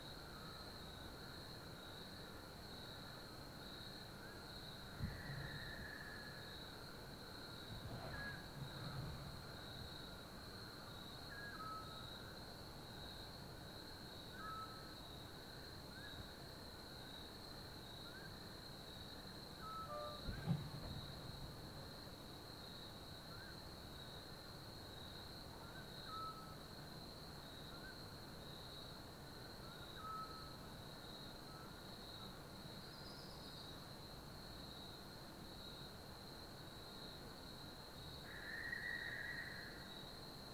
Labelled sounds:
Eurasian Scops Owl (Otus scops)
- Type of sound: call, duet
- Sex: female, male
- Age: adult
- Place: Arc-et-Senans, Doubs, Bourgogne-Franche-Comté, France
- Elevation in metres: 260
- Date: 2021-05-18 22:30